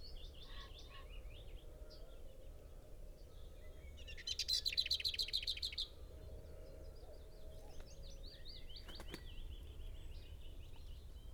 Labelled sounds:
Lesser Whitethroat (Curruca curruca)
- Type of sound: song